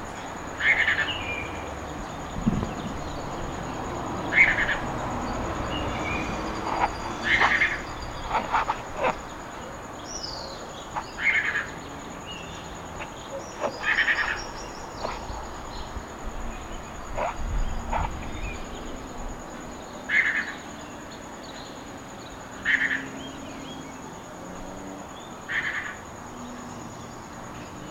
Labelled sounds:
Cape Robin-Chat (Cossypha caffra)
- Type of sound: song